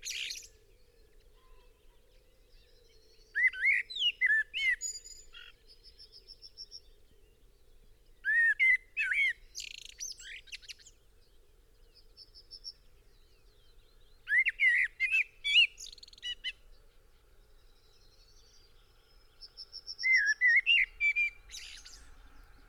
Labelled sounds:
Common Blackbird (Turdus merula)
- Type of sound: song